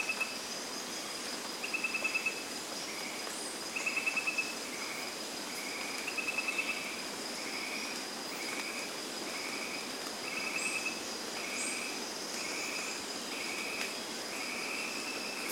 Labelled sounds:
White-crowned Tapaculo (Scytalopus atratus)
- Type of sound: song